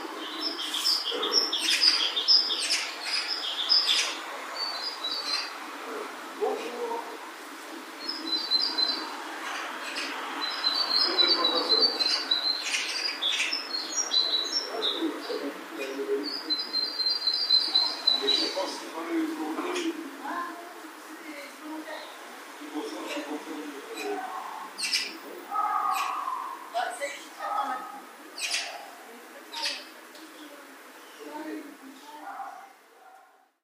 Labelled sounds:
Great Tit (Parus major)
- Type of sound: song